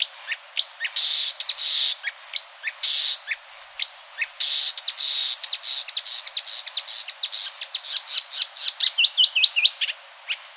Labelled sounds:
Marsh Warbler (Acrocephalus palustris)